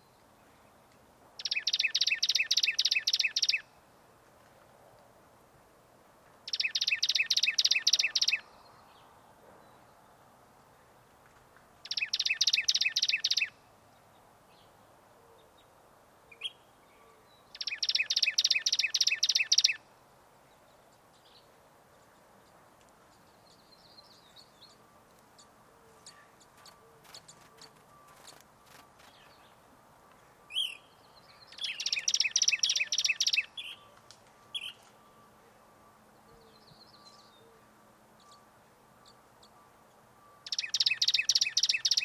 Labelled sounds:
Juniper Titmouse (Baeolophus ridgwayi)
- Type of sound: song